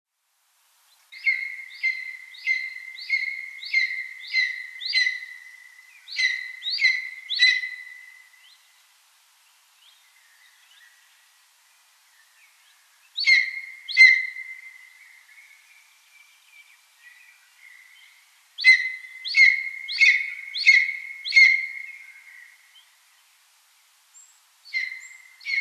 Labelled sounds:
Lesser Spotted Eagle (Clanga pomarina)
- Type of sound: call
- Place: Madonas novads, Vidzeme, Latvia
- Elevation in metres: 100
- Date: 2017-05-09 07:59